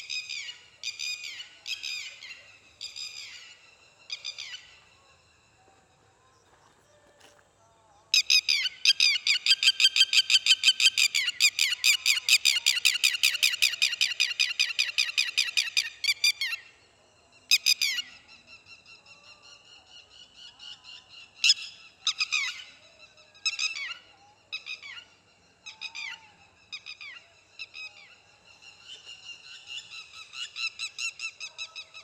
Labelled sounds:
Red-wattled Lapwing (Vanellus indicus)